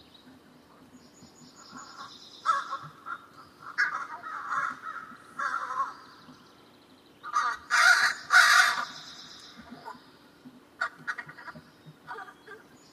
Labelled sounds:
American Crow (Corvus brachyrhynchos)
- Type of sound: call